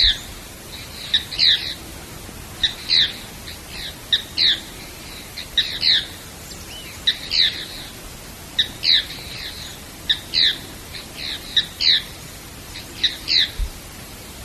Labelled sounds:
White-browed Tapaculo (Scytalopus superciliaris)
- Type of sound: song